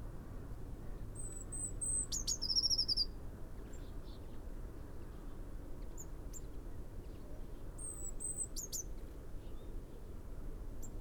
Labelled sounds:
Eurasian Blue Tit (Cyanistes caeruleus)
- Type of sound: call